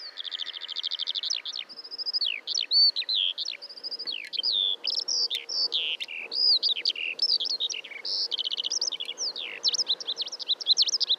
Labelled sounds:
Eurasian Skylark (Alauda arvensis)
- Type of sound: song